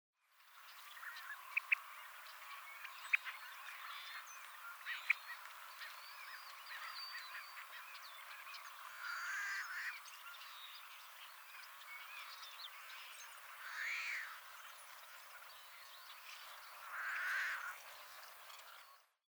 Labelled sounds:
Tricolored Blackbird (Agelaius tricolor)
- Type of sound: flight call, song
- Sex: male
- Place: Black Canyon Rd, near Ramona, San Diego Co, California, United States
- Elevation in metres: 700
- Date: 2012-03-16 12:20
- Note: The recording starts with four flight calls from male and then some song from Tricolored Blackbirds in backgroung. They are part of a large mixed species flock of blackbirds and starlings on ranch grasslands